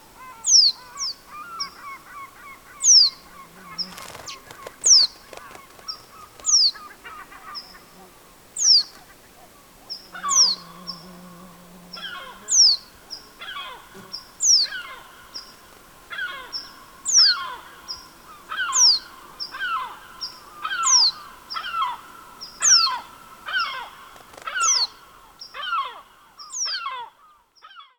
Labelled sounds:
Common Reed Bunting (Emberiza schoeniclus)